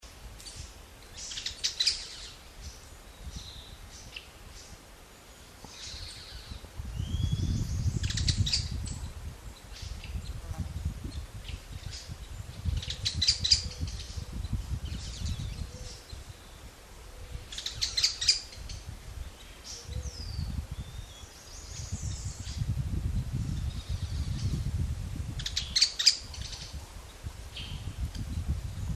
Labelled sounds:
Necklaced Spinetail (Synallaxis stictothorax)
- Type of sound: song
- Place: Parque Nacional Machalilla, Manabí, Ecuador
- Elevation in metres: 60
- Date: 2012-07-25 14:30